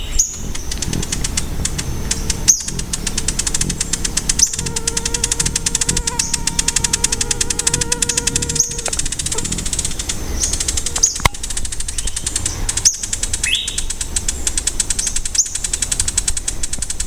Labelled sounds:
Long-tailed Woodnymph (Thalurania watertonii)
- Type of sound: call
- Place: São Vicente Ferrer, São Vicente Ferrer, Pernambuco, Brazil
- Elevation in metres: 500
- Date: 2015-06-23 11:14
- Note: Male bird appeared while I was recording a Whiskered Flycatcher, hovered while calling, then perched at about 3m distance